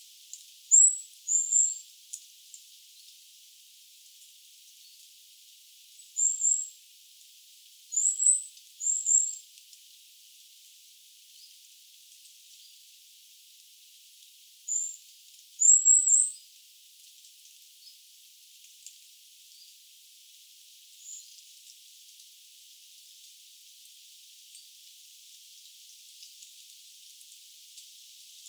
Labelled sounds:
Goldcrest (Regulus regulus)
- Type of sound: call